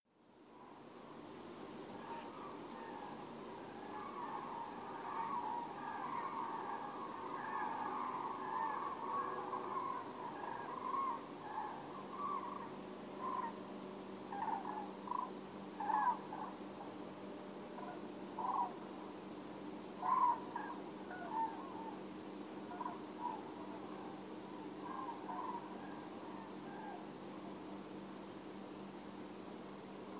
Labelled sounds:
Common Crane (Grus grus)
- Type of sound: flight call, nocturnal flight call
- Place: Arrondissement de Bastogne (near Vielsalm), Luxembourg, Région Wallonne, Belgium
- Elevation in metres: 420
- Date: 2022-11-13 01:02
- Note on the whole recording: editing: +10 db